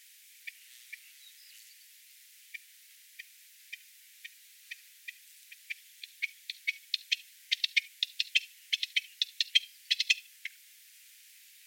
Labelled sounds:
Rock Partridge (Alectoris graeca)
- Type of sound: song